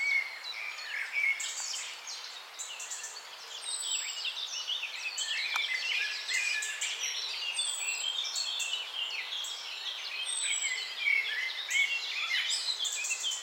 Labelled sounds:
European Robin (Erithacus rubecula)
- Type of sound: call